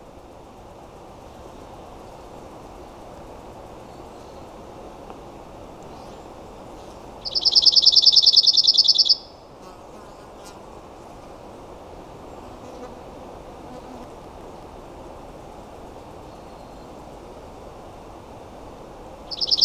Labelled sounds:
Cirl Bunting (Emberiza cirlus)
- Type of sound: song